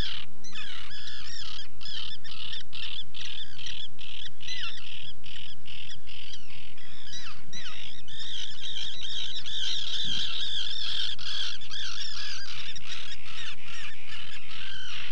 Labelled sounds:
Common Tern (Sterna hirundo)
- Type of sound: flight call